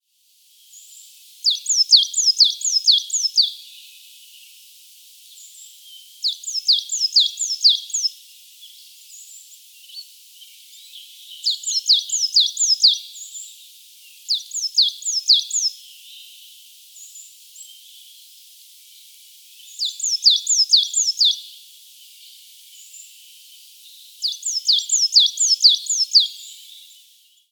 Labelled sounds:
Coal Tit (Periparus ater)
- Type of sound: call
- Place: Riesewohld, Dithmarschen, Schleswig-Holstein, Germany
- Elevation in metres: 33
- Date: 2011-03-13
- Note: in needle forest